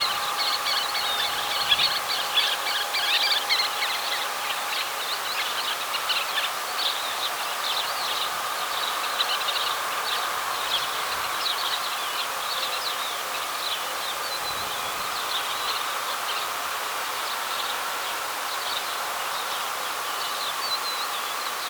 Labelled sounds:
Little Tern (Sternula albifrons)
- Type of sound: flight call
- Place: Cabanas de Tavira (near Cabanas), Tavira, Faro, Portugal
- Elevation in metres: 0
- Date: 2019-05-04 11:31